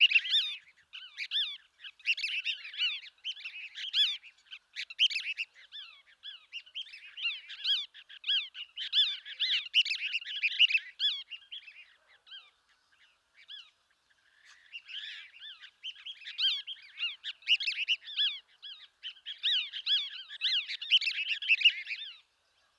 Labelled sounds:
Cassin's Kingbird (Tyrannus vociferans)
- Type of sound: song
- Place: Oaxaca, San Augustin Etla, terreno de Golf, Mexico
- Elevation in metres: 1700
- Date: 2021-02-24 07:30
- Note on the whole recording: wildtronics mono amplified Tascam Dr05 at least two birds